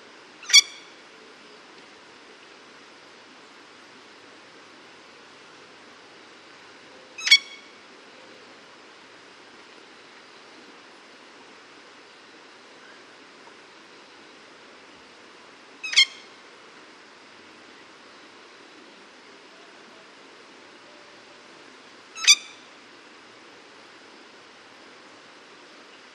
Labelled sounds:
New Caledonian Friarbird (Philemon diemenensis)
- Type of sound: call